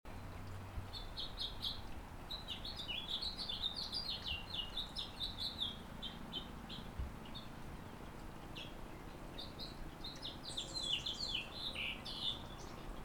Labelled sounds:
House Finch (Haemorhous mexicanus)
- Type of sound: song
- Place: Langley City, Greater Vancouver, British Columbia, Canada
- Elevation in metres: 20
- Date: 2020-06-14 09:30
- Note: Recorded from a balcony after rainfall in the morning